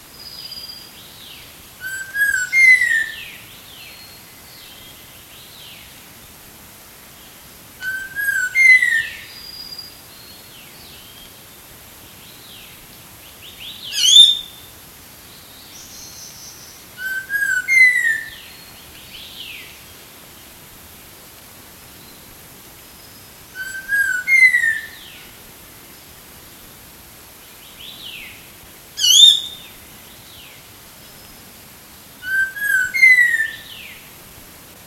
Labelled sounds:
Rusty Laughingthrush (Pterorhinus poecilorhynchus)
- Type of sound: song